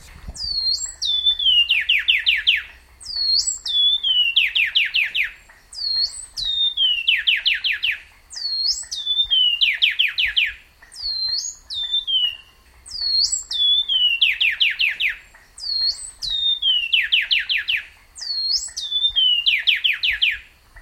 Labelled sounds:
Coraya Wren (Pheugopedius coraya)
- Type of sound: song
- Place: La Escalera, Bolívar, Venezuela
- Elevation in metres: 1400
- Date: 2014-02-01 00:00